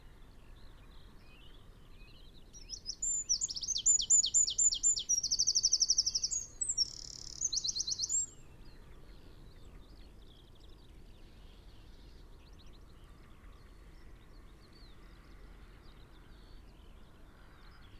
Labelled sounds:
Eurasian Wren (Troglodytes troglodytes)
- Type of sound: song
- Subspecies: troglodytes
- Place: Ryedale District (near Helperthorpe), North Yorkshire, England, United Kingdom
- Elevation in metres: 80
- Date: 2023-04-24 08:26